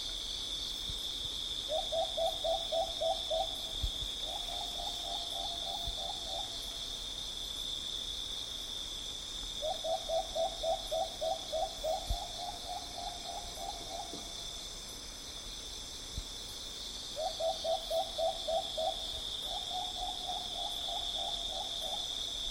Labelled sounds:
Alor Boobook (Ninox plesseni)
- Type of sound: song